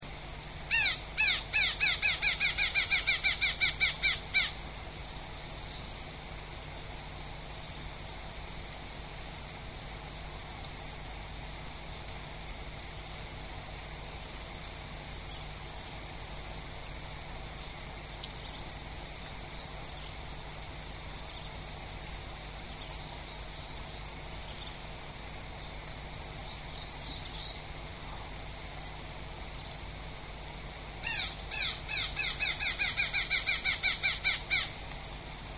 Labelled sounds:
Grey-hooded Flycatcher (Mionectes rufiventris)
- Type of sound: song
- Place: Parque do Zizo, Sao Paulo State, Brazil
- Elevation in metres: 630
- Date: 2005-11-28 12:30